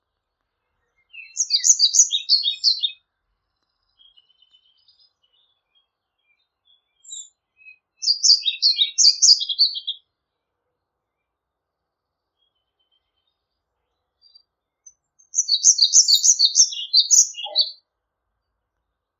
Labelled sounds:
European Pied Flycatcher (Ficedula hypoleuca)
- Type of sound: song
- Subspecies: hypoleuca
- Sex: male
- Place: Arrondissement Turnhout (near Vorselaar), Antwerpen, Vlaams Gewest, Belgium
- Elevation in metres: 10
- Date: 2022-04-17 07:30